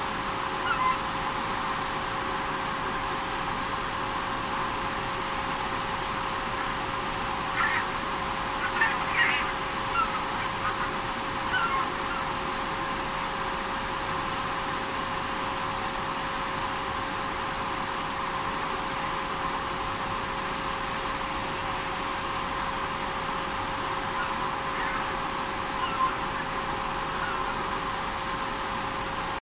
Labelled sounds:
Greater White-fronted Goose (Anser albifrons)
- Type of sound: nocturnal flight call